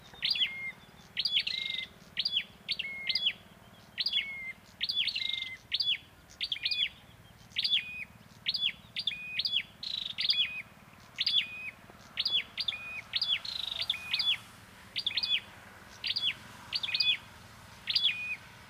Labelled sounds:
Ashy Tailorbird (Orthotomus ruficeps)
- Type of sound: song
- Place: Can Gio, Vietnam
- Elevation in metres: 0
- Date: 2023-02-27 07:30